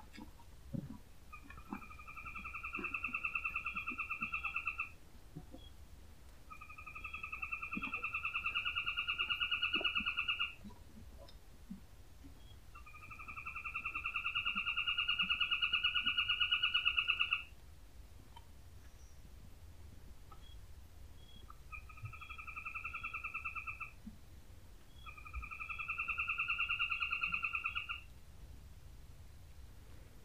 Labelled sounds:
Narino Tapaculo (Scytalopus vicinior)